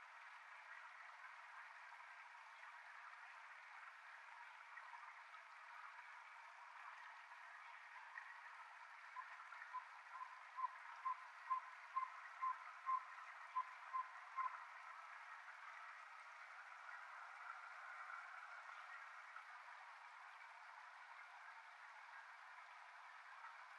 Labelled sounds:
Mountain Pygmy Owl (Glaucidium gnoma)
- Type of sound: song